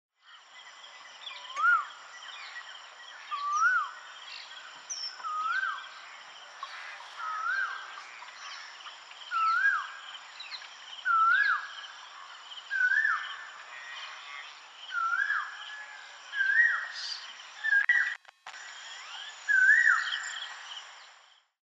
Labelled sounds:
Asian Koel (Eudynamys scolopaceus)
- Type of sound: call
- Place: Ranganathittu Bird Sanctuary, Mysore, Mandya County, Karnataka, India
- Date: 2017-04-19 17:00